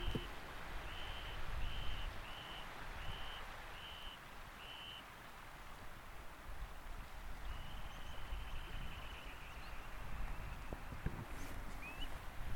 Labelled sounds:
Dunlin (Calidris alpina)
- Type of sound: song
- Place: Kilmory, Isle of Rum, Scotland, United Kingdom
- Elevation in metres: 0
- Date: 2021-05-01 11:10